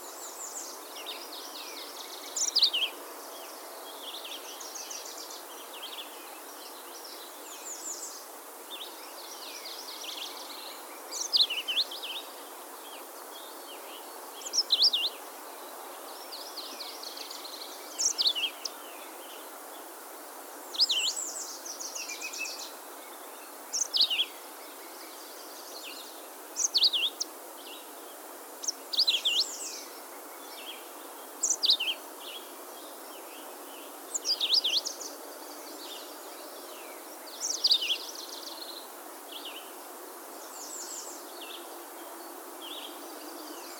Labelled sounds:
Philadelphia Vireo (Vireo philadelphicus)
- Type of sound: song